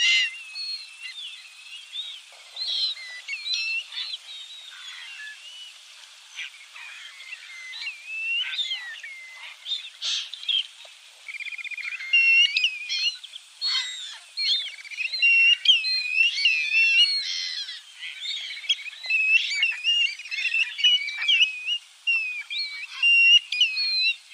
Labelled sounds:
Grey Plover (Pluvialis squatarola)